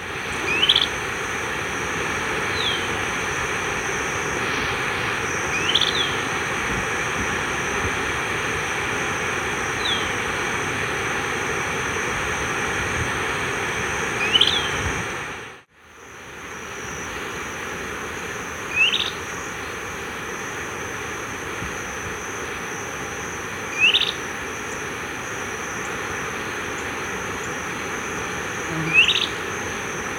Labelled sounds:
Olive-chested Flycatcher (Myiophobus cryptoxanthus)
- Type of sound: call